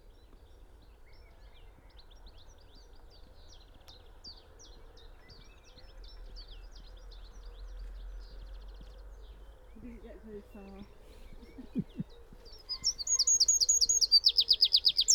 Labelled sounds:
Eurasian Wren (Troglodytes troglodytes)
- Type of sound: song